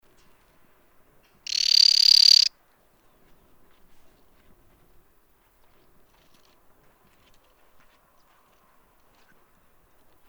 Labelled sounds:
Band-tailed Earthcreeper (Ochetorhynchus phoenicurus)
- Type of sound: song
- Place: Posesion Road near Monte Aymond, XII Region, Chile
- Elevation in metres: 45
- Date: 2011-10-26 12:10
- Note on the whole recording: natural vocalization; from a single bird at the margins of a patch of scrubby habitat